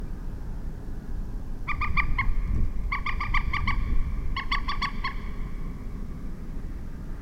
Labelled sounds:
Common Moorhen (Gallinula chloropus)
- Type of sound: nocturnal flight call
- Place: Nationalparkzentrum Wattenmeer (near Cuxhaven), Niedersachsen, Germany
- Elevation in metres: 10
- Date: 2024-03-26 03:30